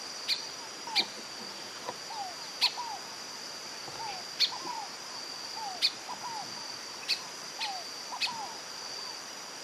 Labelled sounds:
Silver-beaked Tanager (Ramphocelus carbo)
- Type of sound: call
- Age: adult
- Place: Monte Alegre Rio Paranã-Comunidade Sucuri-Bocão, Brazil
- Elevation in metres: 340
- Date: 2023-03-24 6:46
- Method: in the hand